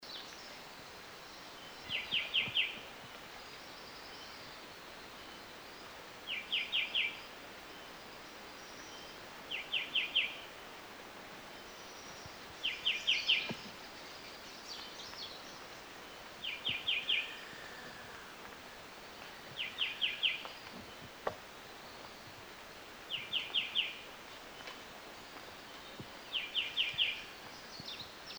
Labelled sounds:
Green Shrike-Vireo (Vireolanius pulchellus)
- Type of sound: song
- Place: Rio Bravo Research Area, Orange Walk Dist., Belize
- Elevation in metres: 100
- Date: 1994-02-18